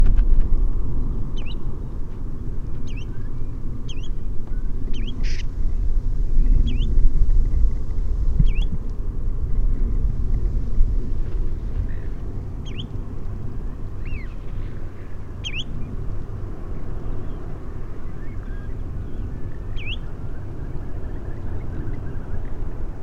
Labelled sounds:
Spotted Redshank (Tringa erythropus)
- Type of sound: flight call
- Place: Ireland (near Tacumshane), Wexford, County Wexford, Ireland
- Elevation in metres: 0
- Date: 2021-09-15 09:00